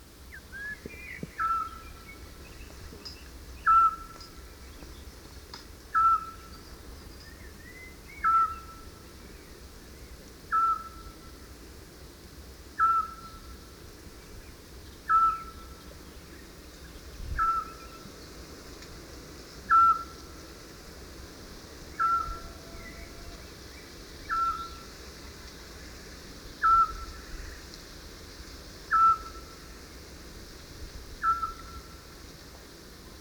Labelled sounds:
Eurasian Scops Owl (Otus scops)
- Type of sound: song
- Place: Henne Kirkeby, Varde Municipality, Region of Southern Denmark, Denmark
- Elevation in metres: 10
- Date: 2003-06-17 11:00